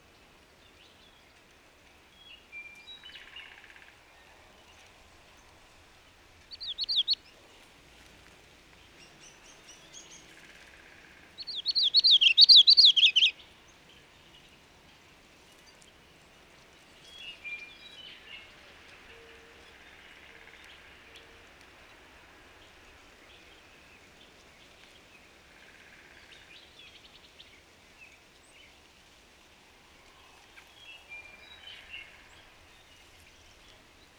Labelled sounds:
Painted Whitestart (Myioborus pictus)
- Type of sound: song